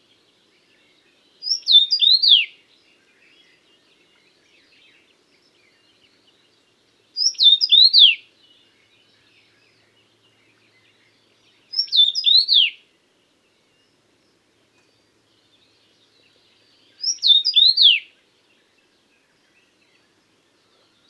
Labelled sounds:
Common Rosefinch (Carpodacus erythrinus)
- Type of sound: song